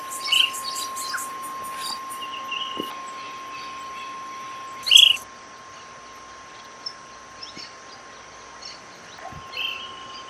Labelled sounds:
Short-crested Flycatcher (Myiarchus ferox)
- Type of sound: song
- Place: Setor Samambaia, mata seca, perto da UFG-Agronomia, Goiânia-Goiás, Brazil
- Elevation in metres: 750
- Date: 2019-02-18 9:22